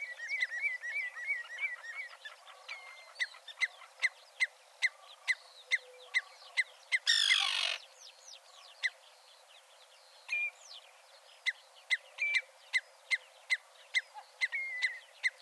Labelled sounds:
Common Redshank (Tringa totanus)